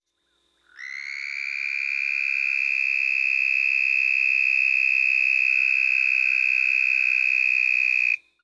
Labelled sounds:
Red-Spotted Toad (Anaxyrus punctatus)
- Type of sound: advertisement call
- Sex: male
- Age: adult
- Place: Telegraph, Kimble County, Texas, United States
- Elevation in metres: 650
- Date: 2013-06-04 22:37